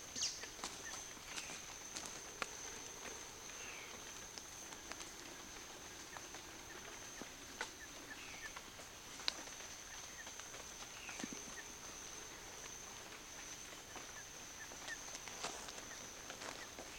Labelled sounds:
Salvin's Curassow (Mitu salvini)
- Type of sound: call